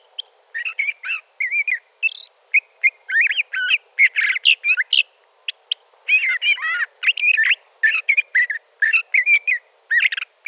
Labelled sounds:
LeConte's Thrasher (Toxostoma lecontei)
- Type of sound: song